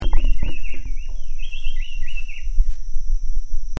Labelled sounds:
White-breasted Wood Wren (Henicorhina leucosticta)
- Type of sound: song
- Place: Sabanalarga, Antioquia, Colombia
- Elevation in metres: 1000
- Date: 2017-06-14 06:00
- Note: A single male heard in forest edge of premontane forest from the ground. Recording distance was 20 meters